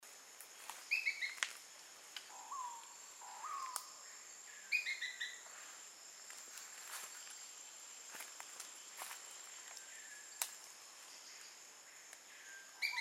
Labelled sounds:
Boat-billed Tody-Tyrant (Hemitriccus josephinae)
- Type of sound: call
- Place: Sarakreek, Brokopondo, Suriname
- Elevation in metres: 80
- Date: 2017-11-23 08:49